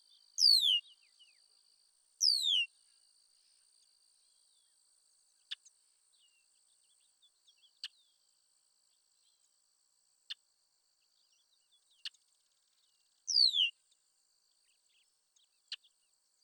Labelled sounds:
Red-winged Blackbird (Agelaius phoeniceus)
- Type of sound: call